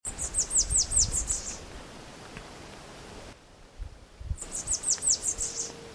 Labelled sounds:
Bananaquit (Coereba flaveola)
- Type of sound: song
- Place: Viçosa, Minas Gerais, Brazil
- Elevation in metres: 800
- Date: 2011-05-30 09:00